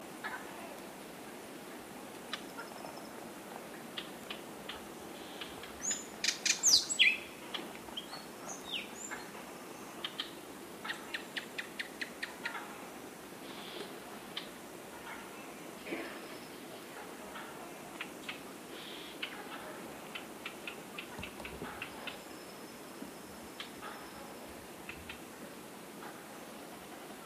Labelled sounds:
White-bellied Bush Chat (Saxicola gutturalis)
- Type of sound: song
- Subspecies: gutturalis
- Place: Fevari, Com, Lautem, East Timor
- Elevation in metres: 110
- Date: 2004-11-03 08:15
- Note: Common in dry forest; woodland; Male bird